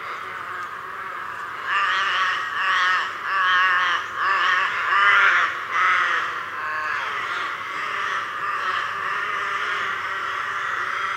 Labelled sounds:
Forest Raven (Corvus tasmanicus)
- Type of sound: call